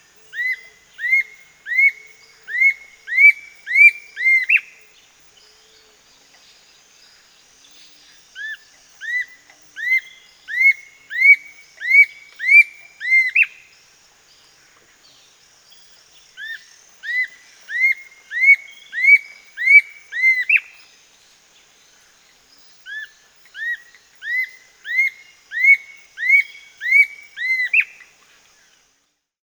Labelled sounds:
Ochraceous Attila (Attila torridus)
- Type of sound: song